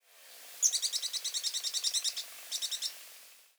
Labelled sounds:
Plain-mantled Tit-Spinetail (Leptasthenura aegithaloides)
- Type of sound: call
- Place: Lonquimay, Malleco Province, Araucania, Chile
- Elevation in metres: 900
- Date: 2023-09-27 12:00